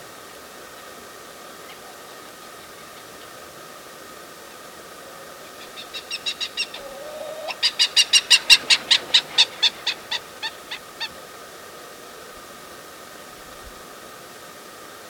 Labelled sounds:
Barau's Petrel (Pterodroma baraui)
- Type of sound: flight call
- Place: Trois-Bassins, Saint-Paul, France
- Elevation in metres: 2900
- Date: 2016-03-20 11:00
- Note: Calls given at night, in flight above colony by an adult bird. This recording was taken at a fairly large breeding colony of Barau's Petrel during routine fieldwork to band all chicks just prior to fledging